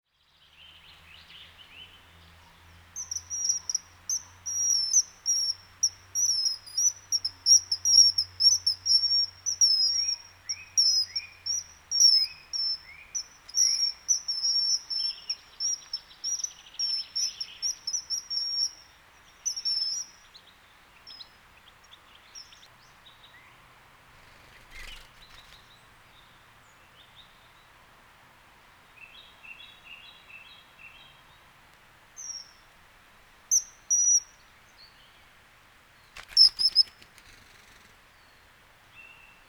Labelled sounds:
Common Kingfisher (Alcedo atthis)
- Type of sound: call, song
- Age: adult
- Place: Västra Götalands län, Sweden
- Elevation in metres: 90
- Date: 2019-04-22 05:54